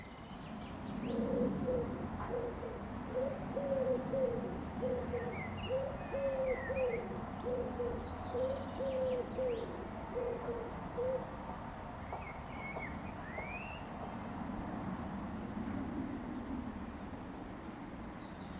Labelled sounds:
Common Wood Pigeon (Columba palumbus)
- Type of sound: song
- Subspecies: palumbus
- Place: Crassy, Divonne, Ain, France
- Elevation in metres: 460
- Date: 2014-04-17 11:30
- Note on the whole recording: Singing twice, at start of recording and at 1:00